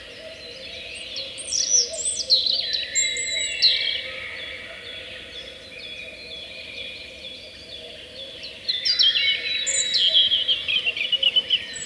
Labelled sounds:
Song Thrush (Turdus philomelos)
- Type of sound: song
- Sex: male
- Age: adult
- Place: Gmina Giby (near Głęboki Bród), sejneński, Podlaskie, Poland
- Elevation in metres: 130
- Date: 2022-05-10 8:00